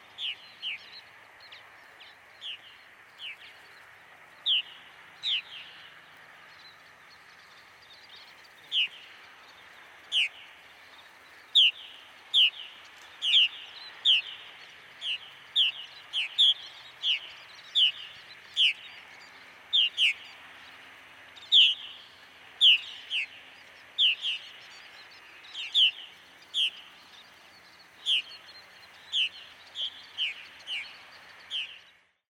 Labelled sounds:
Purple Martin (Progne subis)
- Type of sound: flight call